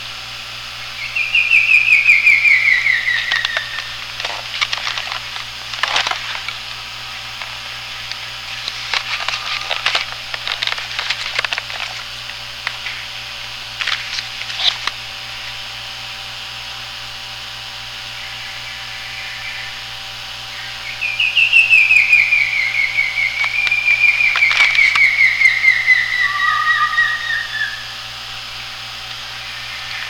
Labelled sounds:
Ivory-billed Woodcreeper (Xiphorhynchus flavigaster)
- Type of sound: song
- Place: Tamaulipas, Rancho del Cielo, Mexico
- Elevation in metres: 1280
- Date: 1983-06-08